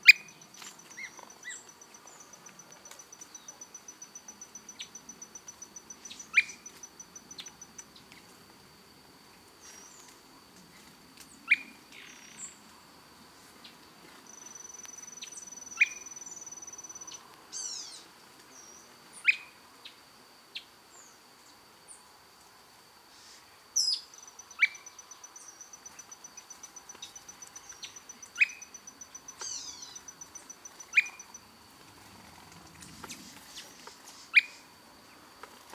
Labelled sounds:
Brown-crested Flycatcher (Myiarchus tyrannulus)
- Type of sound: call